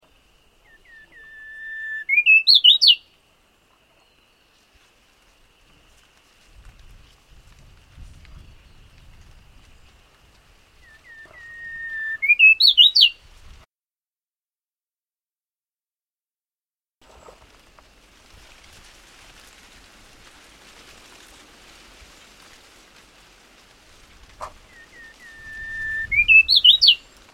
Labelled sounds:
Philippine Bush Warbler (Horornis seebohmi)
- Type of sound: song
- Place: Mount Polis, Luzon, Philippines
- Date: 2009-04-21 09:00